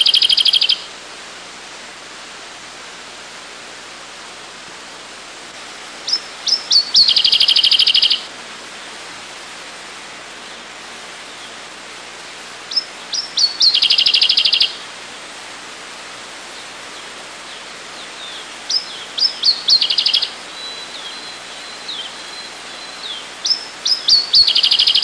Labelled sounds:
Barratt's Warbler (Bradypterus barratti)
- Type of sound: call